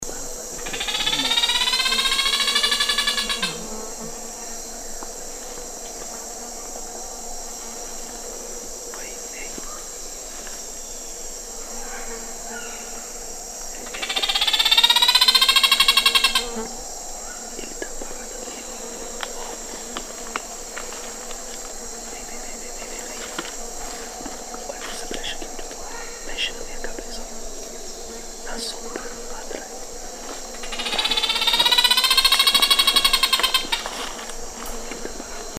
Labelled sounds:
Peruvian Recurvebill (Syndactyla ucayalae)
- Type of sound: canto
- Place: FLONA de Carajás, Parauapebas-PA, Pará, Brazil
- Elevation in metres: 400
- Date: 2014-07-19 08:40